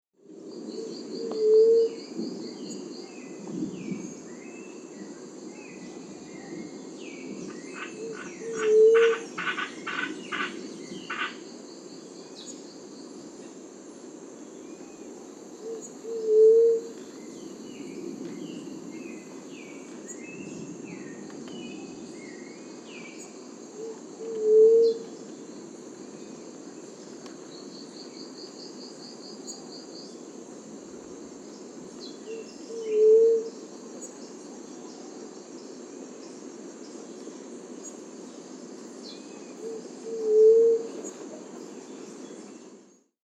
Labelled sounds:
White-tipped Dove (Leptotila verreauxi)
- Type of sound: song
- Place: Esquinas lodge, Piedras Blancas NP, Puntarenas, Costa Rica
- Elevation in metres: 100
- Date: 2010-03-20 15:15
- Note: (Background: Clay-coloured Thrush)